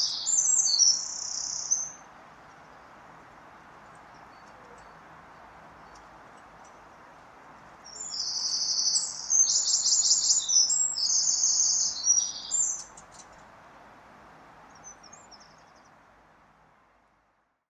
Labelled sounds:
Eurasian Wren (Troglodytes troglodytes)